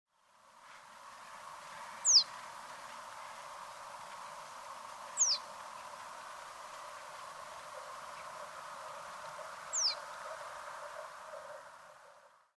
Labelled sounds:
Common Reed Bunting (Emberiza schoeniclus)
- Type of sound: call, flight call
- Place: Germany Viernheimer Heide, Lampertheim, Hessen, Germany
- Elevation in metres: 100
- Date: 2012-11-11 12:12